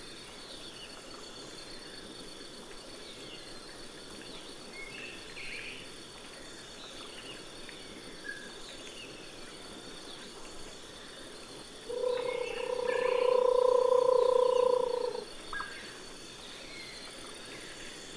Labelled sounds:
West Peruvian Screech Owl (Megascops roboratus)
- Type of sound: song